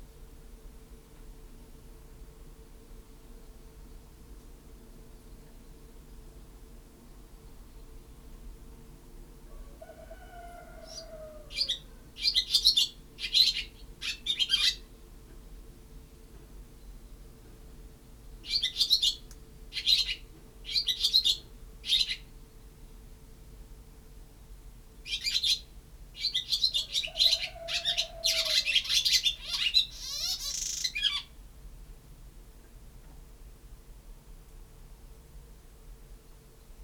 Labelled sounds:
Barn Swallow (Hirundo rustica)
- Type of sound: call